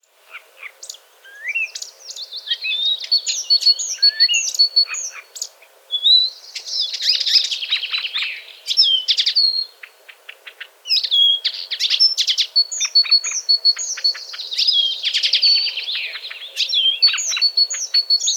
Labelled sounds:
Blyth's Reed Warbler (Acrocephalus dumetorum)
- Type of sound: song
- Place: Ruotila, Kouvola, Kymenlaakso, Finland
- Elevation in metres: 40
- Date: 2017-05-25 11:35